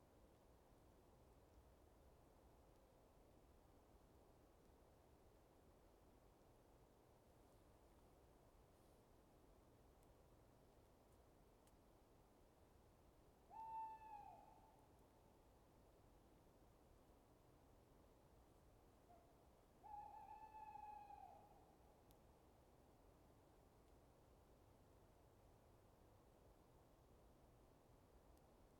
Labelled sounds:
Tawny Owl (Strix aluco)
- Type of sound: call